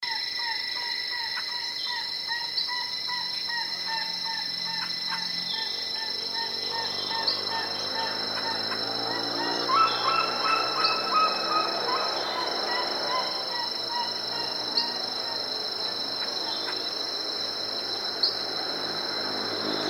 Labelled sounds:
Crested Guan (Penelope purpurascens)
- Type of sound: call
- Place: Wilson Botanical Garden, Las Cruces, Puntaneras, Costa Rica
- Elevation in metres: 1200
- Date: 2014-03-24 05:30